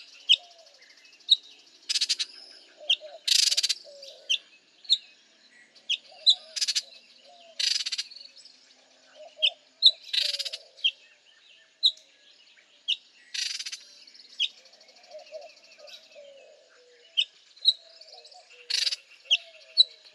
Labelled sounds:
Streak-backed Oriole (Icterus pustulatus)
- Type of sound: dawn song